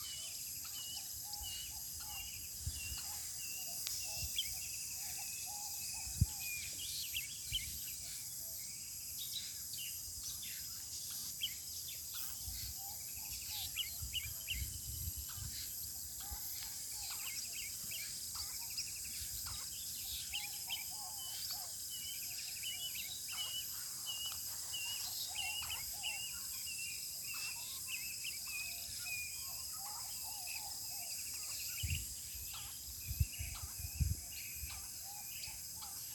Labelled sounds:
White-browed Crake (Poliolimnas cinereus)
- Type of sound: alarm call